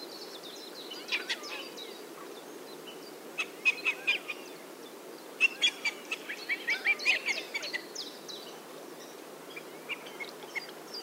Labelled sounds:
Common Pochard (Aythya ferina)
- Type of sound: Courtship calls